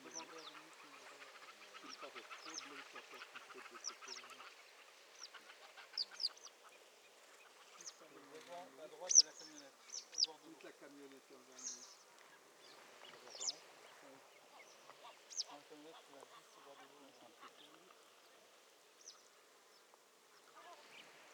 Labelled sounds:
Citrine Wagtail (Motacilla citreola)
- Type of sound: flight call
- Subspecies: citreola
- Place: Durgun, Khovd, Mongolia
- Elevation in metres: 1200
- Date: 2022-09-03 09:00